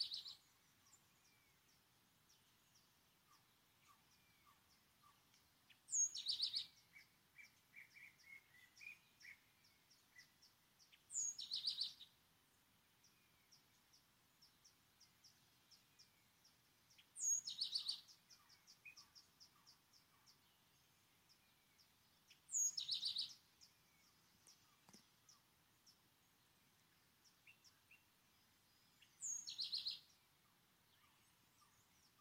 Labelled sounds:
Spotted Towhee (Pipilo maculatus)